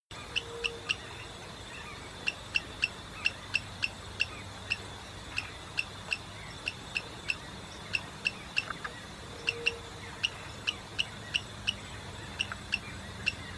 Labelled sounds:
Eared Pygmy Tyrant (Myiornis auricularis)
- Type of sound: call
- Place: Laurentino, Santa Catarina, Brazil
- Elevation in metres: 500
- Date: 2019-07-13 09:30